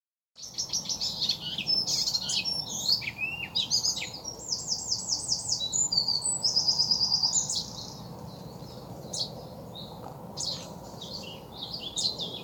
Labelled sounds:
Icterine Warbler (Hippolais icterina)
- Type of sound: song
- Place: Hagenbroek, Lier, Flanders, Belgium
- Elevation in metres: 10
- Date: 2019-05-10